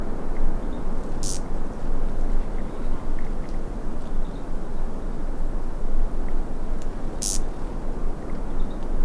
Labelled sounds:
Amethyst-throated Sunangel (Heliangelus amethysticollis)
- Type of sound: call
- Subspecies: amethysticollis
- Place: Chunqani, Madidi NP, La Paz, Bolivia
- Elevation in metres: 2860
- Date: 2012-02-23 15:50